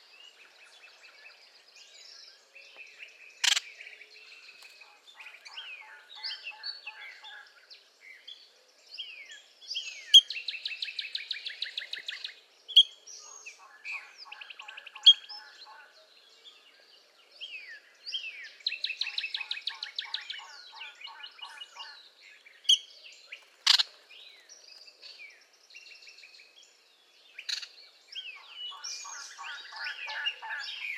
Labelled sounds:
Streak-backed Oriole (Icterus pustulatus)